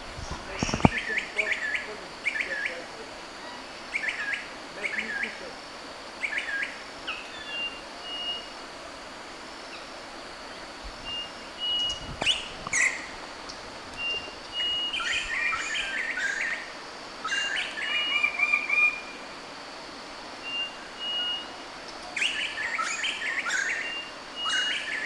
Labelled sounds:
Bicolored Scrubwren (Aethomyias nigrorufus)
- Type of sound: song